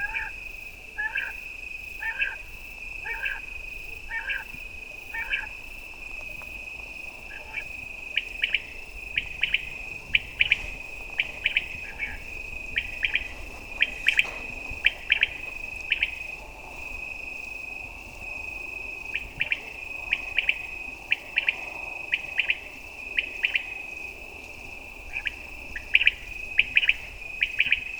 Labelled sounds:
Common Quail (Coturnix coturnix)